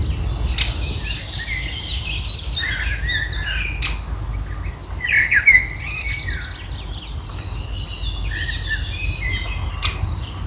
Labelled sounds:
Great Spotted Woodpecker (Dendrocopos major)
- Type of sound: call
- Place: Osijek, Općina Osijek, Osječko-baranjska županija, Croatia
- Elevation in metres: 30
- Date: 2021-06-29 08:30